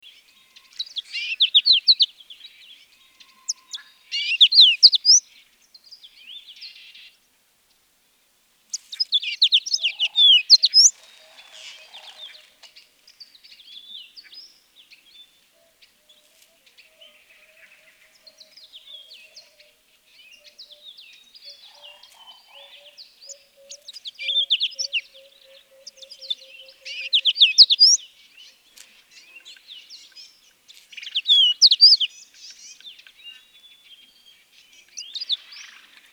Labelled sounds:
Salvadori's Seedeater (Crithagra xantholaema)
- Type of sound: song
- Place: Sof Omar, Ethiopia
- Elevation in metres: 1200
- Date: 2015-01-01 13:00
- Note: song from the same bird as in XC210308, in response to playback